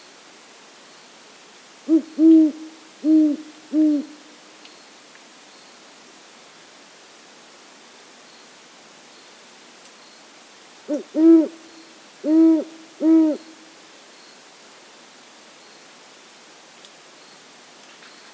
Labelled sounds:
Great Horned Owl (Bubo virginianus)
- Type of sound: song
- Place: Glendora Ridge Motorway, San Gabriel Mountains, Los Angeles County, California, United States
- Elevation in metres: 750
- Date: 2020-04-18 20:42